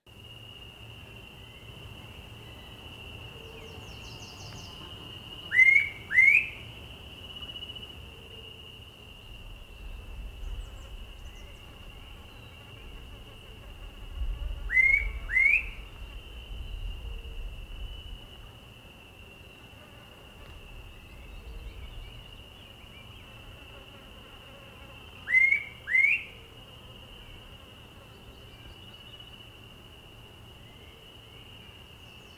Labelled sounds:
Santa Marta Antpitta (Grallaria bangsi)
- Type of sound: song
- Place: PNN Sierra Nevada de Santa Marta, Santa Marta, Magdalena, Colombia
- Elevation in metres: 2600
- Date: 2003-05-18